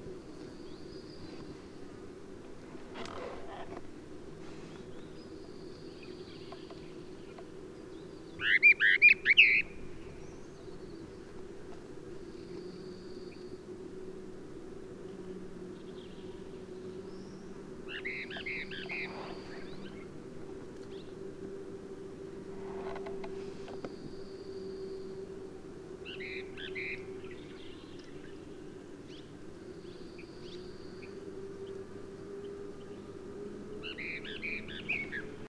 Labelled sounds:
Western Orphean Warbler (Curruca hortensis)
- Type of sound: song